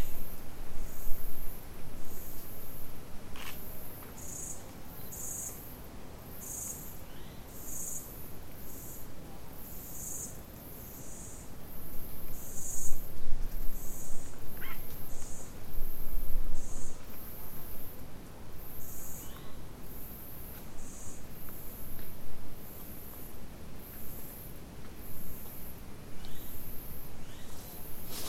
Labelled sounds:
Northern Mountain Cacique (Cacicus leucoramphus)